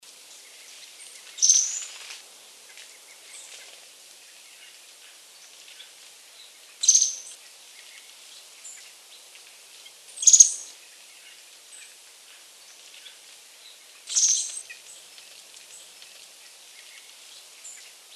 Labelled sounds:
Ochre-breasted Foliage-gleaner (Anabacerthia lichtensteini)
- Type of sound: call
- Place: Córrego do Engano, Miracatu, São Paulo, Brazil
- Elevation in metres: 650
- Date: 2019-06-28 15:50